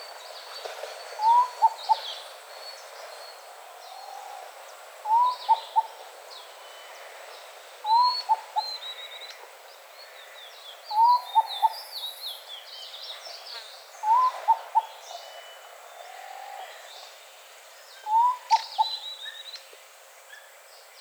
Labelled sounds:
Dusky Pigeon (Patagioenas goodsoni)
- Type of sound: song
- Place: Tululbi (Cab. en Ricaurte) (near Mataje), San Lorenzo, Esmeraldas, Ecuador
- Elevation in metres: 200
- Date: 2023-01-16 11:30